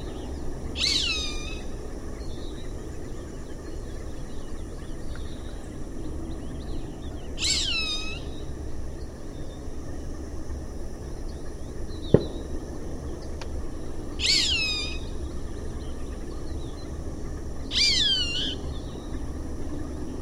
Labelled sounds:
Roadside Hawk (Rupornis magnirostris)
- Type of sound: song